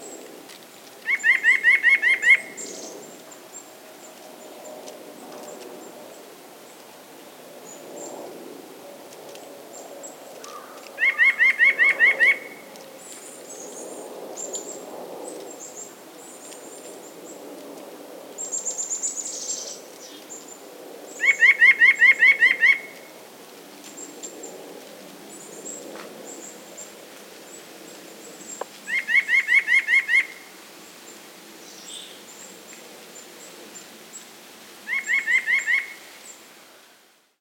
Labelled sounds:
White-breasted Nuthatch (Sitta carolinensis)
- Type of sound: song